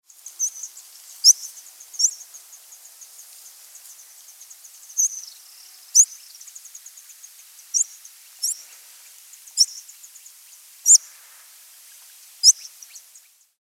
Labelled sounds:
White-winged Diuca Finch (Diuca speculifera)
- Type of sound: song
- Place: PN Lauca, XV Region, Chile
- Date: 2004-02-11